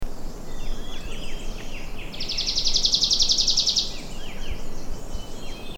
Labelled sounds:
Sikkim Treecreeper (Certhia discolor)
- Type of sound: song
- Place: Mandala Pass, Arunachal Pradesh, India
- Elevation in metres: 2500
- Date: 2012-04-20 07:30